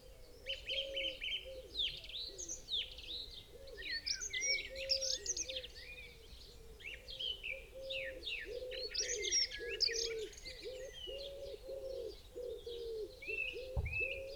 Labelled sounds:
Dunnock (Prunella modularis)
- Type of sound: song